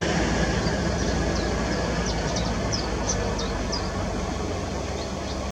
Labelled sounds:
Common Chiffchaff (Phylloscopus collybita)
- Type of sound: song
- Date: 2018-12-08 08:03
- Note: Merci à Ulf pour la confirmation